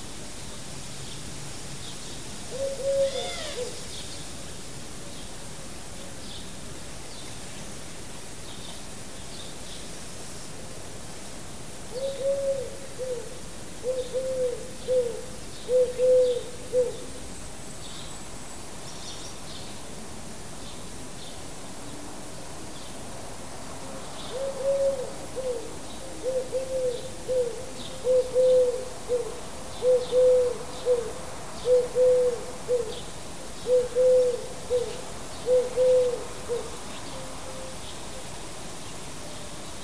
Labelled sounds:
Eurasian Collared Dove (Streptopelia decaocto)